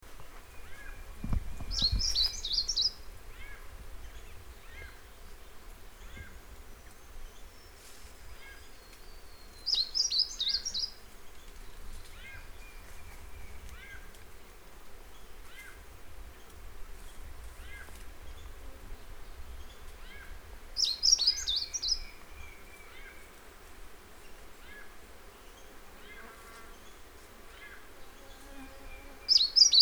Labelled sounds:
Blackish-blue Seedeater (Amaurospiza moesta)
- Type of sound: song
- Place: Forestal Belga (Cruce Caballero), San Pedro, Misiones, Argentina
- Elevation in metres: 420
- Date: 2019-10-17 10:00
- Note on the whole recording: BLL531-28 "AVES ARGENTINAS/AOP Inventario Fauna"